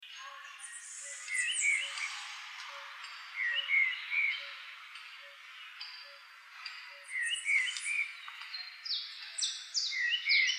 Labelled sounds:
Pale-breasted Thrush (Turdus leucomelas)
- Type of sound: call, song
- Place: Ibagué, Ibagué, Tolima, Colombia
- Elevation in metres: 1100
- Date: 2016-01-14 09:43